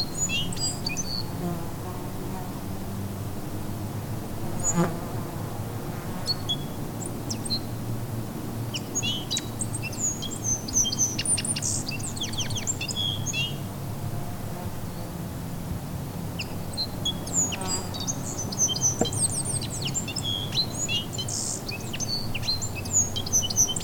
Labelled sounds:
Corsican Finch (Carduelis corsicana)